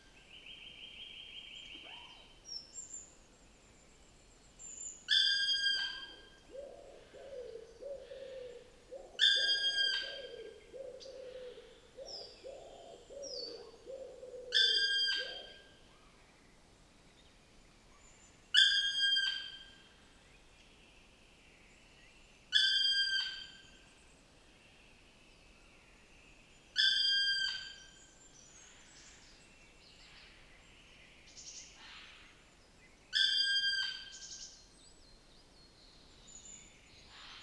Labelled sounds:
Black Woodpecker (Dryocopus martius)